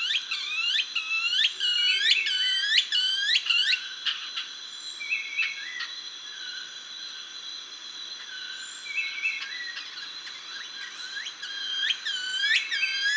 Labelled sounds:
Northern Barred Woodcreeper (Dendrocolaptes sanctithomae)
- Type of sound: song